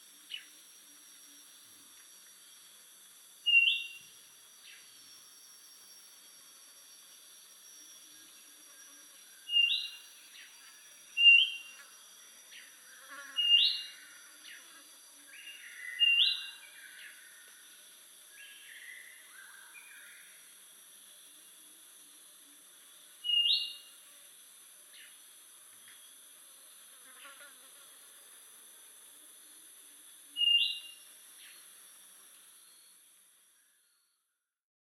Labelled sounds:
Ferruginous Babbler (Pellorneum bicolor)
- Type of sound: song